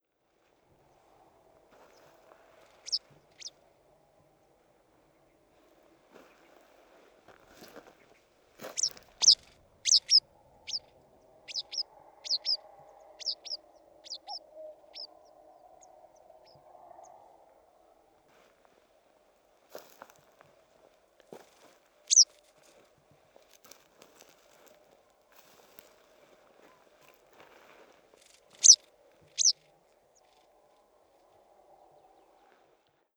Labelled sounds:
Eastern Yellow Wagtail (Motacilla tschutschensis)
- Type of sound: flight call
- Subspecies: taivana
- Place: Muraviovka Park, Russian Federation
- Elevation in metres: 120
- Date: 2016-05-23 16:02
- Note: several cuts